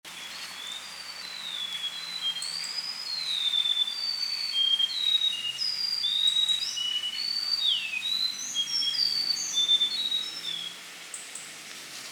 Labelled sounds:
White-browed Shortwing (Brachypteryx montana)
- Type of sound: song
- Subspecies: erythrogyna
- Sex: male
- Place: Ranau District (near Kundasang), Bahagian Pantai Barat, Sabah, Malaysia
- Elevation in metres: 1700
- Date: 2023-08-10 08:35